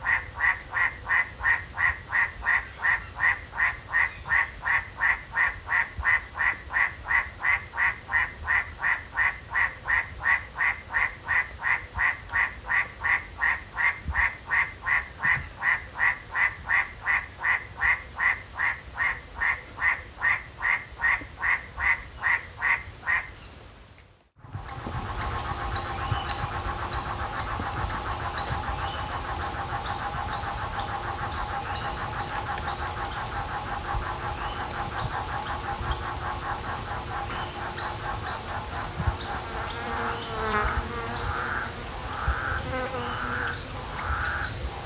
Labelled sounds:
Forbes's Forest Rail (Rallicula forbesi)
- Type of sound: song